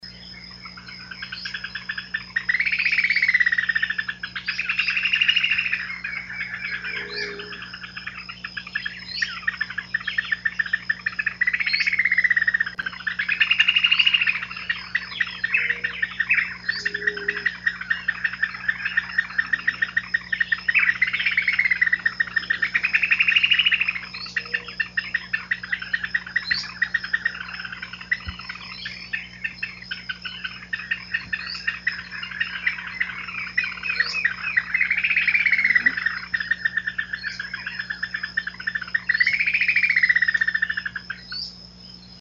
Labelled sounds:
Great Xenops (Megaxenops parnaguae)
- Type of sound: song
- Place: Araripe National Forest, Crato, Ceará State, Brazil
- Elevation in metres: 700
- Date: 2005-04-14 08:00